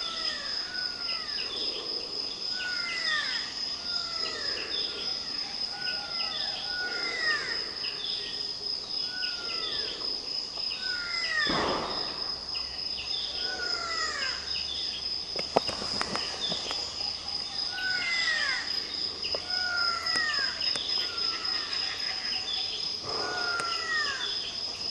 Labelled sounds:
Sickle-billed Vanga (Falculea palliata)
- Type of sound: call